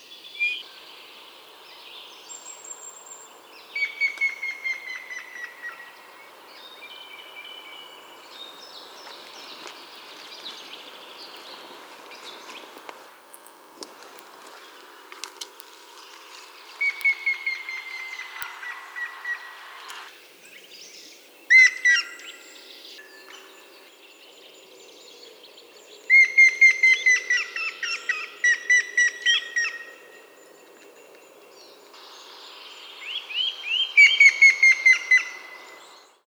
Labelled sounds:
Grey-headed Woodpecker (Picus canus)
- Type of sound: song